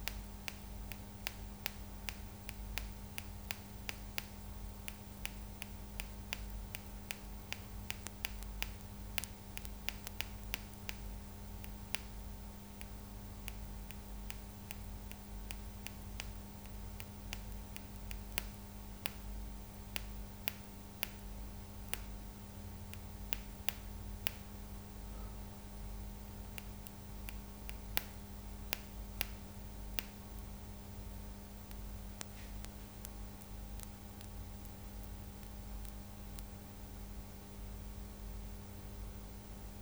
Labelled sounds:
Elegant Bright Bush-cricket (Poecilimon elegans)
- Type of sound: calling song